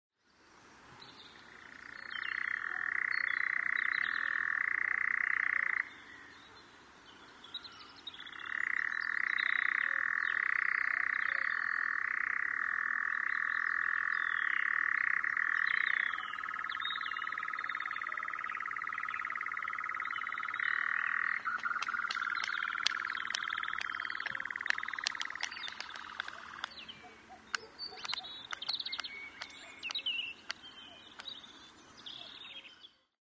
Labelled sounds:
European Nightjar (Caprimulgus europaeus)
- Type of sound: song
- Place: Kalmthout, Antwerpen, Vlaanderen, Belgium
- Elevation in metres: 20
- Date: 2021-05-30 22:30